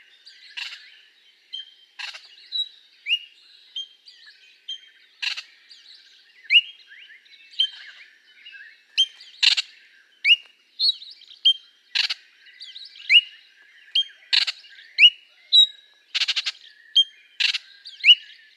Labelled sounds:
Streak-backed Oriole (Icterus pustulatus)
- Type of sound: dawn song